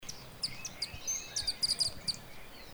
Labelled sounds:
Blue-throated Mountaingem (Lampornis clemenciae)
- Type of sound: call
- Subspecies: bessophilus
- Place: Portal, Arizona, United States
- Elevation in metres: 1400
- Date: 2010-06-12 06:13
- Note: interaction calls in flight, ID presumed